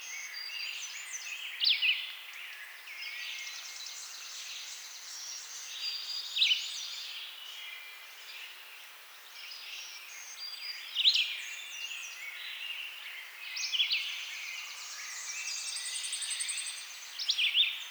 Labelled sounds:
Blackpoll Warbler (Setophaga striata)
- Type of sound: song